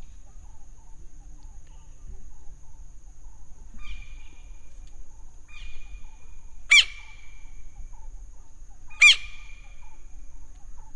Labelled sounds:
White-bellied Woodpecker (Dryocopus javensis)
- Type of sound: call